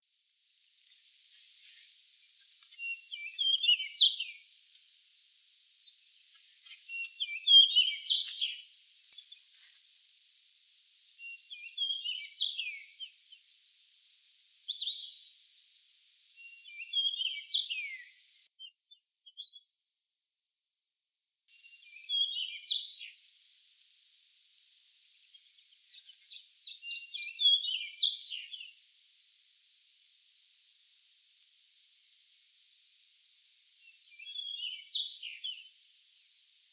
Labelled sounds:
Cape Rock Thrush (Monticola rupestris)
- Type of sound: song
- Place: Humansdorp, Western District, Eastern Cape, South Africa
- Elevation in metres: 180
- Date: 2017-12-14 09:00